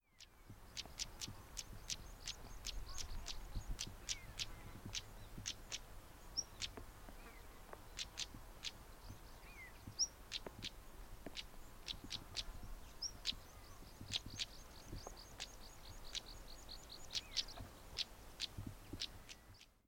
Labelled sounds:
European Stonechat (Saxicola rubicola)
- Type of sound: alarm call, call
- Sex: male
- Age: adult
- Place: Derrycassan, Ireland
- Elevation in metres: 20
- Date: 2020-07-08 11:30
- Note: Agitation calls of male, given from fenceline along field edge and in fly-past